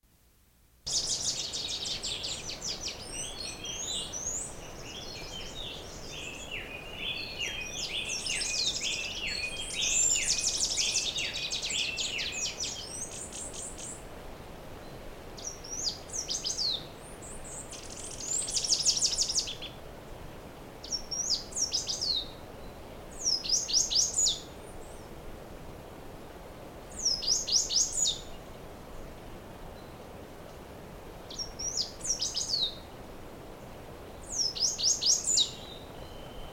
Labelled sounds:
Dusky-headed Brushfinch (Atlapetes fuscoolivaceus)
- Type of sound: call, song
- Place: PNN Cueva de los Guácharos, Acevedo, Huila, Colombia
- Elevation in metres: 1810
- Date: 2001-11-01